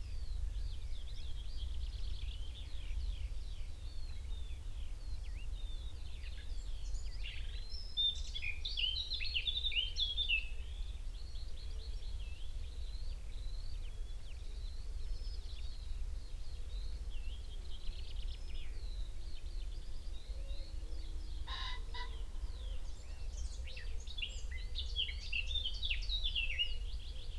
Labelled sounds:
Eurasian Blackcap (Sylvia atricapilla)
- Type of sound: song